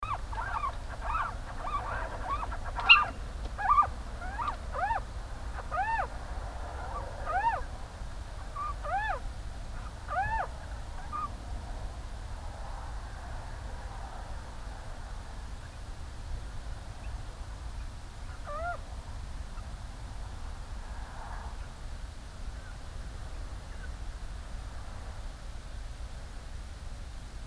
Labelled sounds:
Little Owl (Athene noctua)
- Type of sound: call, song
- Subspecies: vidalii
- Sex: female, male
- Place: Ryedale District (near West Lutton), North Yorkshire, England, United Kingdom
- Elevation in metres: 100
- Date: 2010-01-21 17:00
- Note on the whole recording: Little owl pair calling ... binaural recording using a dummy head ... the pair are close together ... quiet intimate calls at times